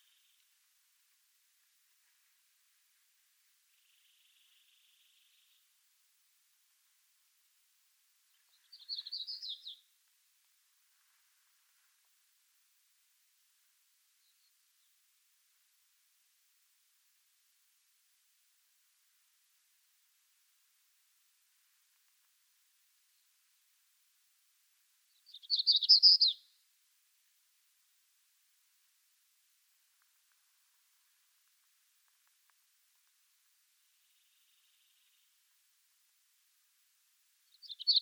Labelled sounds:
Black-throated Grey Warbler (Setophaga nigrescens)